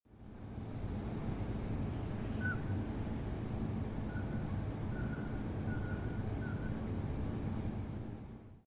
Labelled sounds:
Common Scoter (Melanitta nigra)
- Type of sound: nocturnal flight call
- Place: Kisa Kulla (near Kisa), Kinda Municipality, Östergötlands län, Sweden
- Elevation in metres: 130
- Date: 2021-04-20 02:00